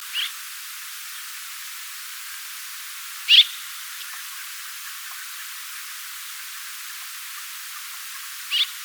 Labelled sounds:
Red-rumped Swallow (Cecropis daurica)
- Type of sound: flight call
- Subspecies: rufula
- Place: Tochni, Larnaka, Cyprus
- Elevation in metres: 100
- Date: 2016-07-25 06:00
- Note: 3 flight calls given by a bird flying past together with 3 other birds